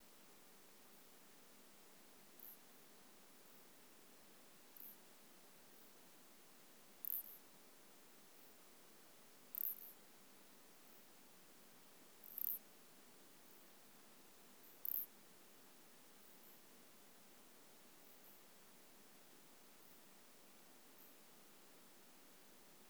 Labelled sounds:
Durmitor Plump Bush-cricket (Isophya clara)
- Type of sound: calling song
- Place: Beograd-Miljakovac, Serbia
- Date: 1990-05-21